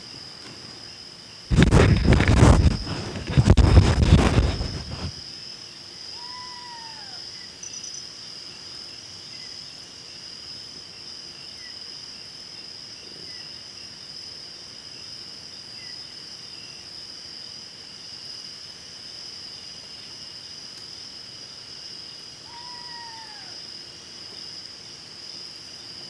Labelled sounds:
Mottled Owl (Strix virgata)
- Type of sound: call